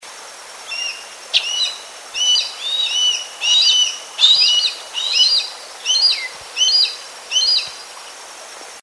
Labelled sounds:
Harris's Hawk (Parabuteo unicinctus)
- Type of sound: call
- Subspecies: harrisi
- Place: Parque Nacional Machalilla, Manabí, Ecuador
- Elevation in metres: 20
- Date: 2001-07-28 17:00